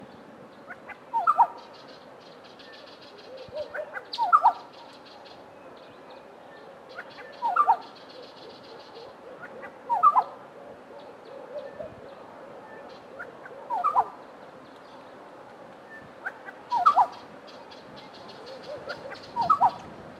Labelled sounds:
Black-headed Oriole (Oriolus larvatus)
- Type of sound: call
- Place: Makana Local Municipality (near Grahamstown), Western District, Eastern Cape, South Africa
- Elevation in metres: 600
- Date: 2020-04-03 10:00